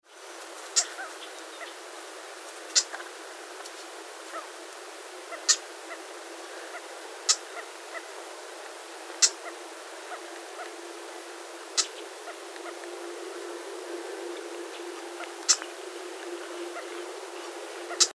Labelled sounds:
Wren-like Rushbird (Phleocryptes melanops)
- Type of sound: call
- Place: Lampa (near Batuco), Chacabuco, Región Metropolitana, Chile
- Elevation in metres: 480
- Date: 2021-01-05 09:00